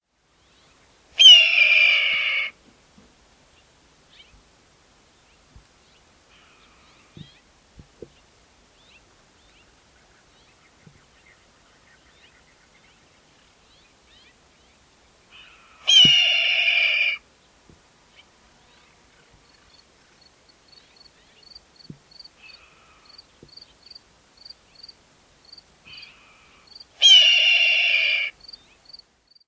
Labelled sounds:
Red-tailed Hawk (Buteo jamaicensis)
- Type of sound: call
- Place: Beaver Dam Slope, Washington County, Utah, United States
- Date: 2011-05-21 20:20
- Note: Mate can be heard responding in the background. Natural intervals